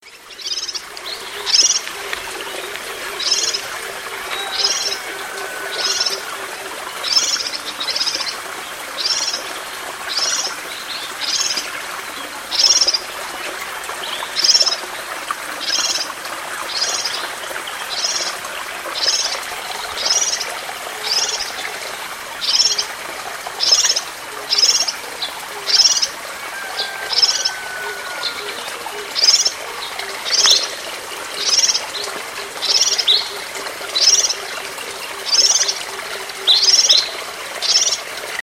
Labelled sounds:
Cape White-eye (Zosterops virens)
- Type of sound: call
- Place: Humansdorp, Western District, Eastern Cape, South Africa
- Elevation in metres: 280
- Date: 2017-12-12 07:00